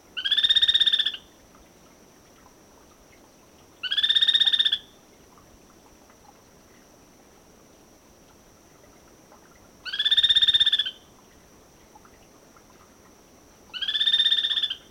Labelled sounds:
Spillmann's Tapaculo (Scytalopus spillmanni)
- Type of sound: song